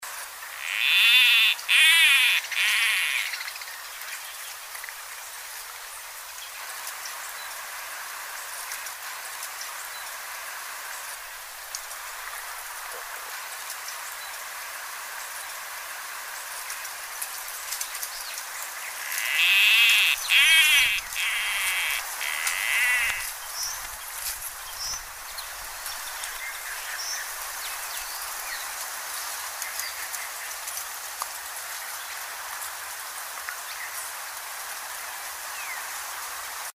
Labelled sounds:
Peruvian Plantcutter (Phytotoma raimondii)
- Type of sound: song?
- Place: Bosque de Pómac, Lambayeque, Peru
- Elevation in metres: 80
- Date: 2011-01-09